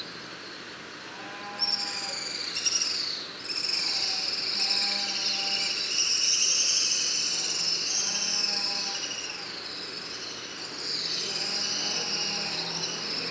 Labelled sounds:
House Swift (Apus nipalensis)
- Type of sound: call
- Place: Jiji Wuchang Temple, Taiwan
- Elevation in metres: 240
- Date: 2020-10-20 17:30